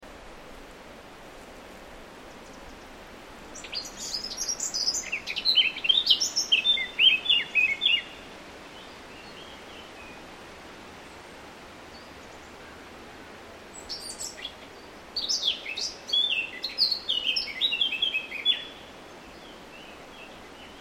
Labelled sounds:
Eurasian Blackcap (Sylvia atricapilla)
- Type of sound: song
- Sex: male
- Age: adult
- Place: Campos das Patiñas, San Miguel de Deiro, Vilanova, Pontevedra, Galicia, Spain
- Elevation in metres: 10
- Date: 2021-08-15 09:00
- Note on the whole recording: Some verses end in "florentino"